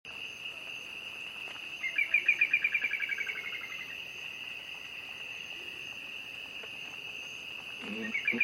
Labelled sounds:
Dusky Antbird (Cercomacroides tyrannina)
- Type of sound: song
- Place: Brownsberg, Suriname
- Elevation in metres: 500